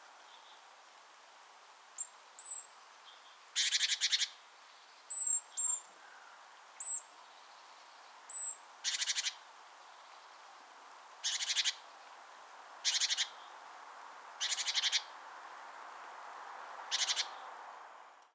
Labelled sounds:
Great Tit (Parus major)
- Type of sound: alarm call